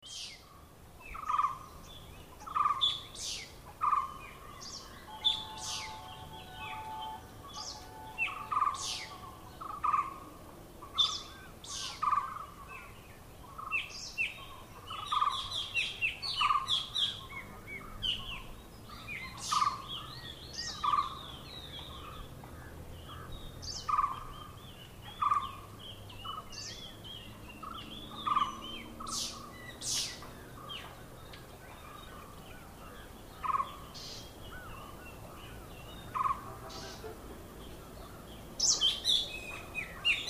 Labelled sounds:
Square-tailed Bulbul (Hypsipetes ganeesa)
- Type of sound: call, song
- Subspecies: ganeesa
- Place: Pothumedu, Munnar, Kerala, India
- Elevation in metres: 1500